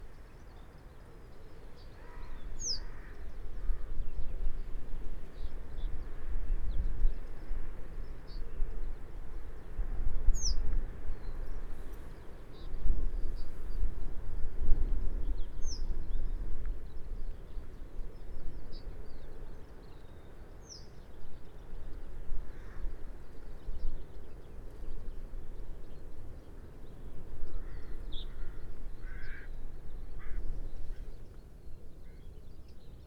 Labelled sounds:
Common Reed Bunting (Emberiza schoeniclus)
- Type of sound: call
- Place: Ryedale District (near West Lutton), North Yorkshire, England, United Kingdom
- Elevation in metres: 100
- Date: 2017-03-14 06:03